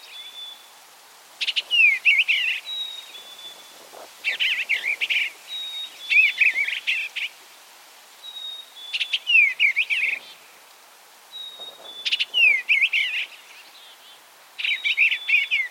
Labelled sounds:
Eastern Bluebird (Sialia sialis)
- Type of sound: song